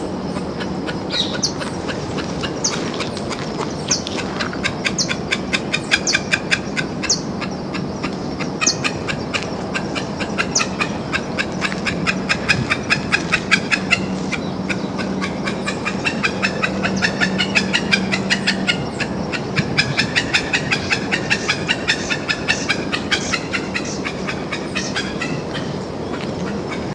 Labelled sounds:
Grey-cowled Wood Rail (Aramides cajaneus)
- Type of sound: call